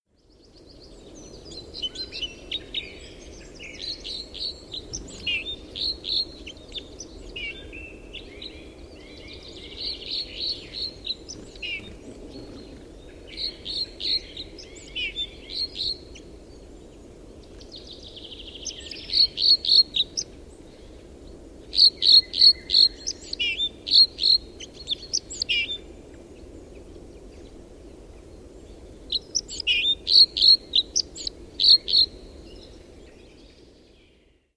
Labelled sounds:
Red Crossbill (Loxia curvirostra)
- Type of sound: song
- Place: Jönköping, Jönköpings län, Sweden
- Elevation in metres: 220
- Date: 2014-04-01 09:00